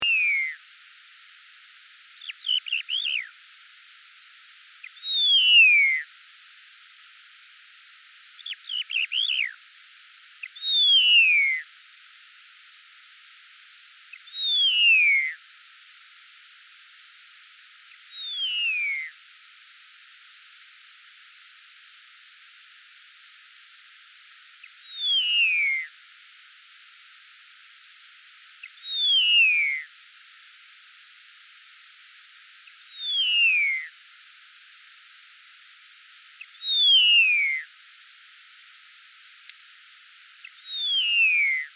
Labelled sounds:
Karoo Long-billed Lark (Certhilauda subcoronata)
- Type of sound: song
- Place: Klipspringer Pass, Karoo National Park, Central Karoo DC, Western Cape, South Africa
- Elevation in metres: 1200
- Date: 2011-09-30 09:00
- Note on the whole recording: Bird seen preforming display flight and song without playback. Habitat: plateau grassland with small patches of shrubs. Recording filtered to remove wing noise